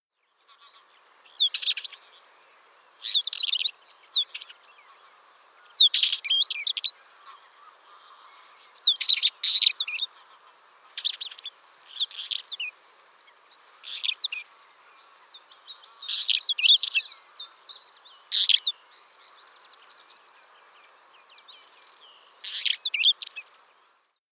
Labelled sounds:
Northern Wheatear (Oenanthe oenanthe)
- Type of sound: song
- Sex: male
- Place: Hollum, Ameland, Friesland, Netherlands
- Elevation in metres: 0
- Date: 2021-04-14 8:32